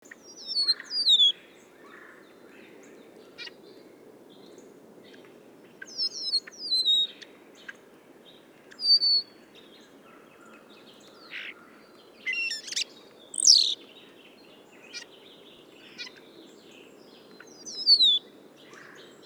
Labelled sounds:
Common Starling (Sturnus vulgaris)
- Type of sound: call
- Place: Harrington Beach State Park, Wisconsin, United States
- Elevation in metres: 189
- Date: 2010-02-14 08:30
- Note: possibly mimicry of Eastern Meadowlark